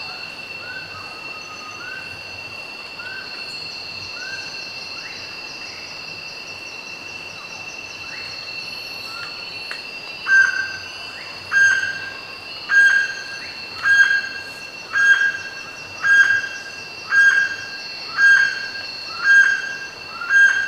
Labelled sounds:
Shovel-billed Kookaburra (Clytoceyx rex)
- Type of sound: song